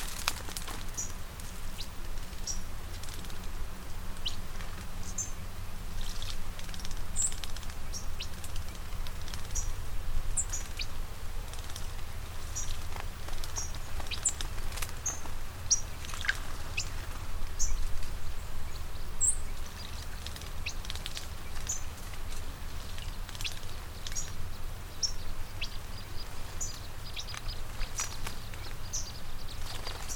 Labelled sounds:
White-crowned Sparrow (Zonotrichia leucophrys)
- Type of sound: call